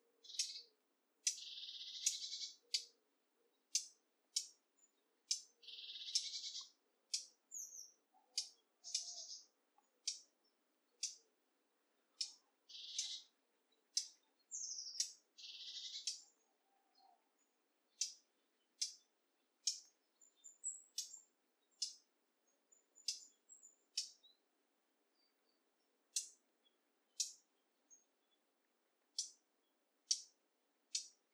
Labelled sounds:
Lesser Whitethroat (Curruca curruca)
- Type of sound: call
- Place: Oder-Spree (near Storkow), Brandenburg, Germany
- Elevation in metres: 40
- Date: 2022-08-02 05:59